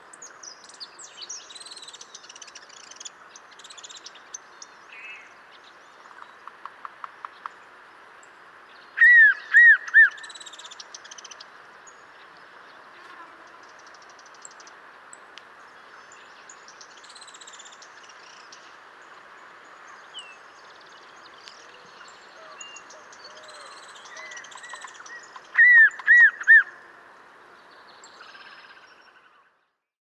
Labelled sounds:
Chaco Puffbird (Nystalus striatipectus)
- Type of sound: song